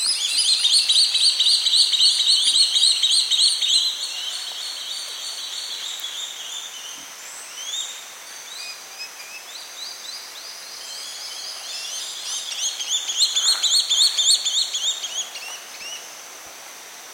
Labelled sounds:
Swallow-tailed Kite (Elanoides forficatus)
- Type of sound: flight call